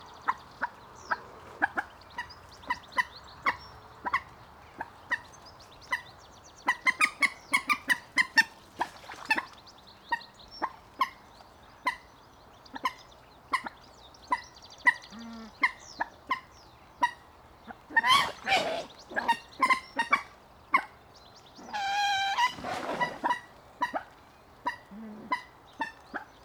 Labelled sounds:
Common Moorhen (Gallinula chloropus)